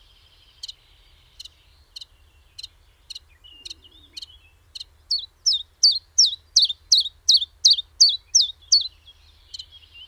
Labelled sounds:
Common Chiffchaff (Phylloscopus collybita)
- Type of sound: song